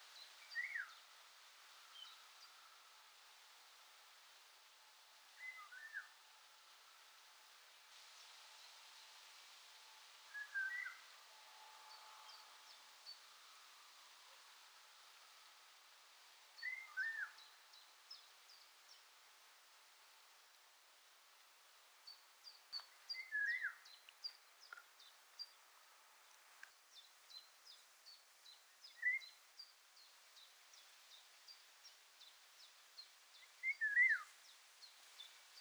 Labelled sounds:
Eurasian Golden Oriole (Oriolus oriolus)
- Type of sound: song